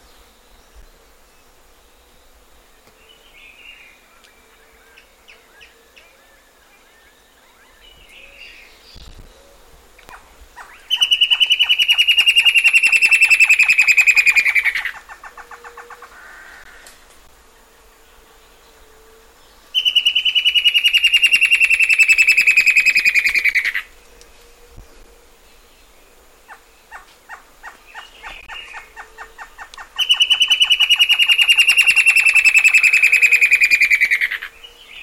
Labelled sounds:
White-browed Antbird (Myrmoborus leucophrys)
- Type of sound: song